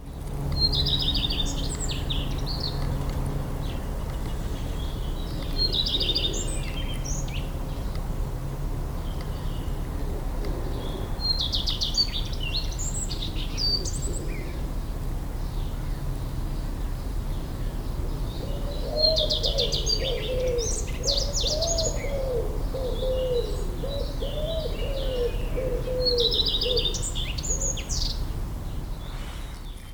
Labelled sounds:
Common Redstart (Phoenicurus phoenicurus)
- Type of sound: song
- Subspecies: phoenicurus
- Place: Vernier, Genève, Switzerland
- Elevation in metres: 420
- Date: 2013-05-11 08:00